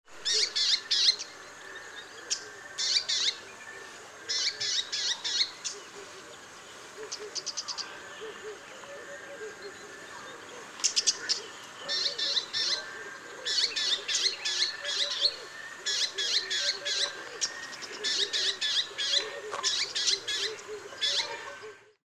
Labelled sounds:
White-bellied Sunbird (Cinnyris talatala)
- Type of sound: call
- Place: Okavango river area, Rundu, Namibia
- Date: 2016-11-17 7:00